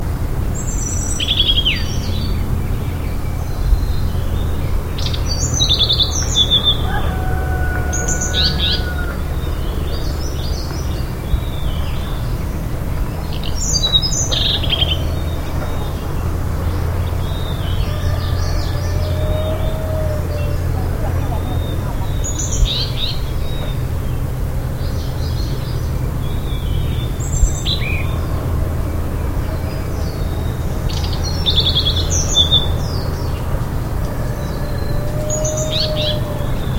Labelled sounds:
Hill Blue Flycatcher (Cyornis whitei)
- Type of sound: song
- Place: Guangxi province, Yizhou, Beishanzhen, Shizi mountain, China
- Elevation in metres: 280
- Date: 2011-04-14